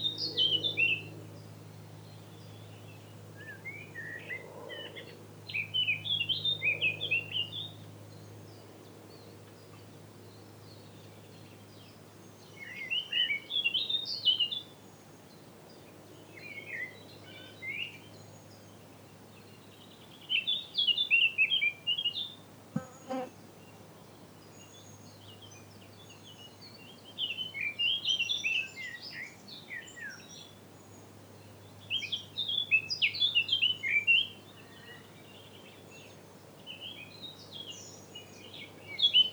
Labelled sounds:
Eurasian Blackcap (Sylvia atricapilla)
- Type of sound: song